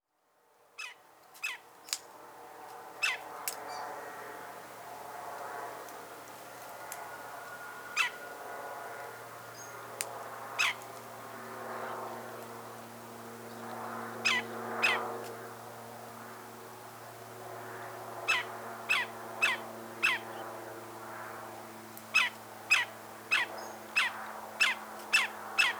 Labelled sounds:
Greater Yellowlegs (Tringa melanoleuca)
- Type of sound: alarm call
- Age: adult
- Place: Desembocadura del rio Maipo, Chile
- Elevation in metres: 0
- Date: 2023-03-01 09:00
- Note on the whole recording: ZOOM0023Tr1 Pitotoy grande - Alarm calls.WAV